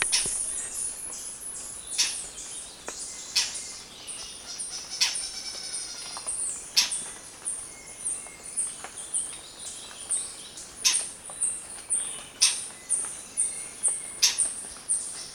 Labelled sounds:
Lineated Foliage-gleaner (Syndactyla subalaris)
- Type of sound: call
- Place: Cabañas San Isidro, Cosanga, Napo, Ecuador
- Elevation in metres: 2100
- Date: 2021-09-12 06:00